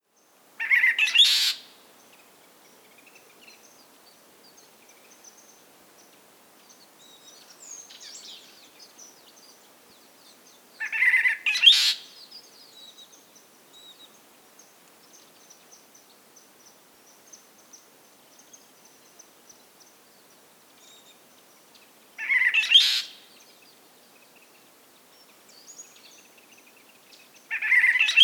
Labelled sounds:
Reunion Bulbul (Hypsipetes borbonicus)
- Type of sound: song
- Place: Cilaos, Reunion Island, France
- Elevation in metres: 1900
- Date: 2017-09-29 15:55
- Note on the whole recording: Same bird as XC462928